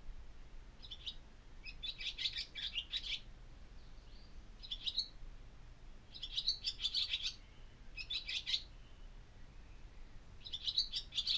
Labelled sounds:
Barn Swallow (Hirundo rustica)